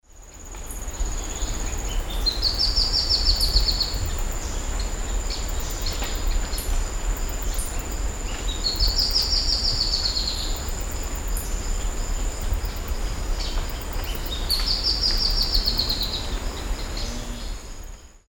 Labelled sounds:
Dot-winged Antwren (Microrhopias quixensis)
- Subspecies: consobrina